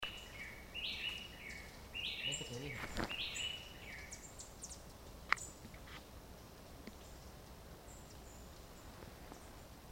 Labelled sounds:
Grey-breasted Wood Wren (Henicorhina leucophrys)
- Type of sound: song
- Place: Reserva Guajiquiro, La Paz, Honduras
- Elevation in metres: 2100
- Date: 2016-02-14 10:30